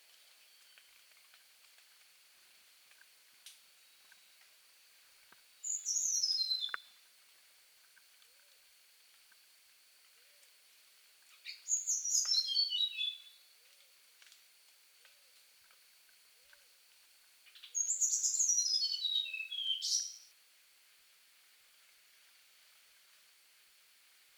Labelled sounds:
Fulvous-chested Jungle Flycatcher (Cyornis olivaceus)
- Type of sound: song